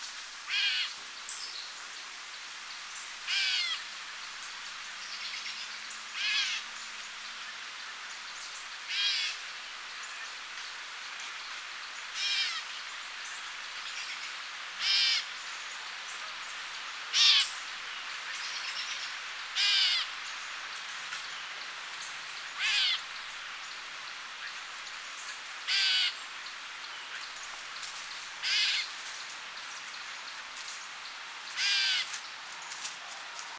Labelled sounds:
Grey Catbird (Dumetella carolinensis)
- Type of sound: call